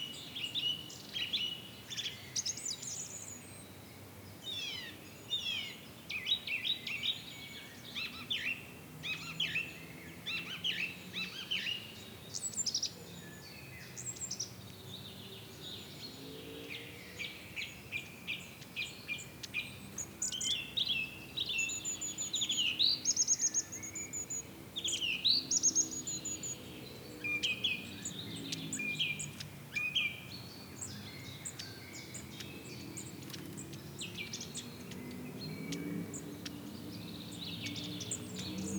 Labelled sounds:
Song Thrush (Turdus philomelos)
- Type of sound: song